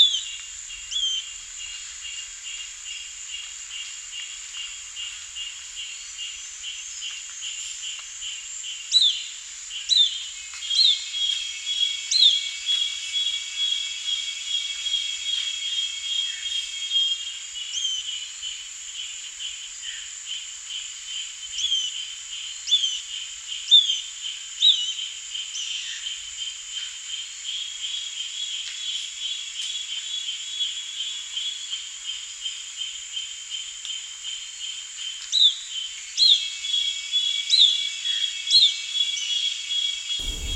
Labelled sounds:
Grey-crowned Flatbill (Tolmomyias poliocephalus)
- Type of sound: song